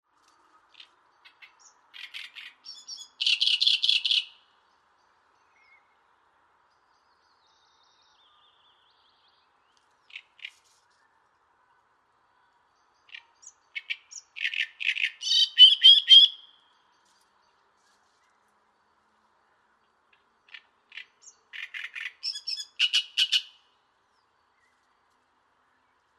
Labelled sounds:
Great Reed Warbler (Acrocephalus arundinaceus)
- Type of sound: song
- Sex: male
- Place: Warszawa (near Warsaw), Warszawa, Masovian Voivodeship, Poland
- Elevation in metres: 80
- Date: 2018-04-27 20:00